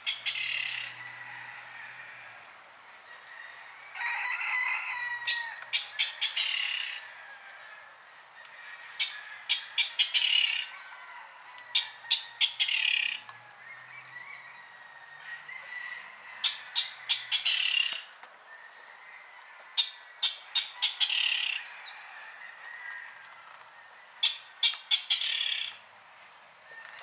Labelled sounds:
Clapper Rail (Rallus crepitans)
- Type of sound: call